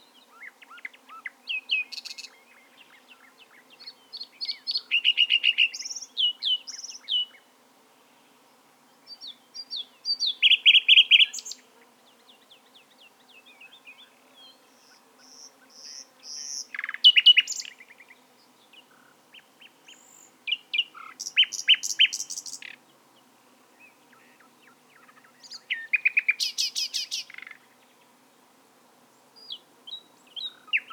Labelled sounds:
Common Nightingale (Luscinia megarhynchos)
- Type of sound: song